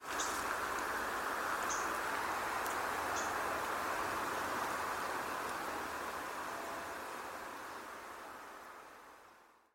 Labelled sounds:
Cetti's Warbler (Cettia cetti)
- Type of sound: call
- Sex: male
- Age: adult
- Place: Estuário do Âncora, Caminha, Viana do Castelo, Portugal
- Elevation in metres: 0
- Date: 2022-12-03 09:35